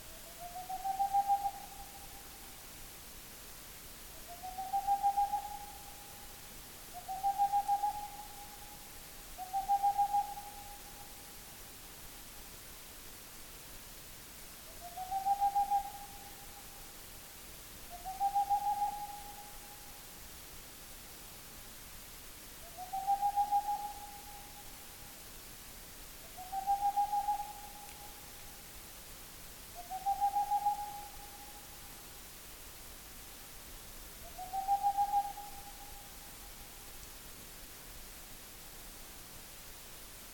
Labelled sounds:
Boreal Owl (Aegolius funereus)
- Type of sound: song